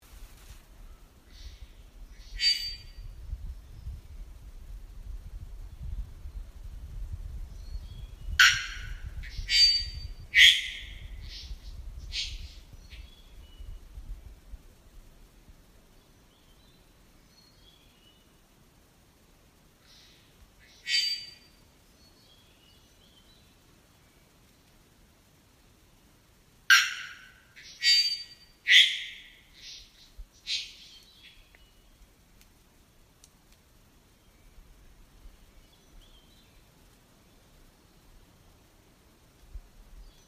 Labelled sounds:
Three-wattled Bellbird (Procnias tricarunculatus)
- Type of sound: song
- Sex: male
- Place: Reserva Curi-Cancha, Monteverde, Costa Rica
- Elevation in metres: 1500
- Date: 2016-07-29 11:30
- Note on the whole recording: Adult male singing Panamanian dialect from the mid-canopy about 100m off the trail and about 15m off the ground. Switched perches a few times but seemed mostly unperturbed by our presence. This was one of about half a dozen birds singing in the area at the time and the only one singing this particular dialect